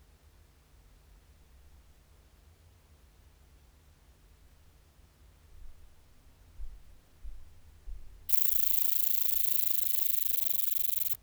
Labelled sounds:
Anonconotus alpinus
- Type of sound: calling song